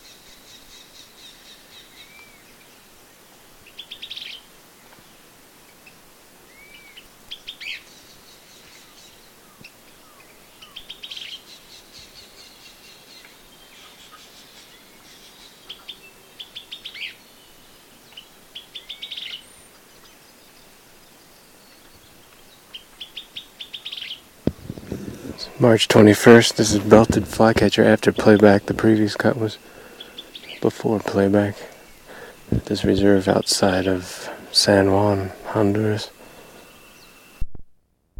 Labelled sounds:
Belted Flycatcher (Xenotriccus callizonus)
- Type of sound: (approximate) song